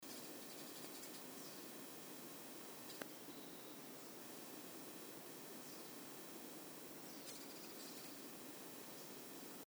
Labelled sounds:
Warbling White-eye (Zosterops japonicus)
- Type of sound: call
- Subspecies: montanus
- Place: Bacan, nr Mount Sibela Peak, North Maluku, Indonesia
- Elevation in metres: 1600
- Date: 2014-09-12 17:07